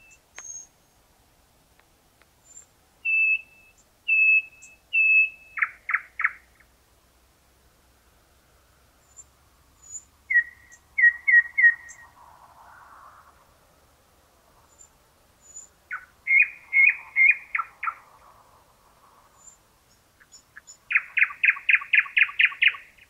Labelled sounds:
Thrush Nightingale (Luscinia luscinia)
- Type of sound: song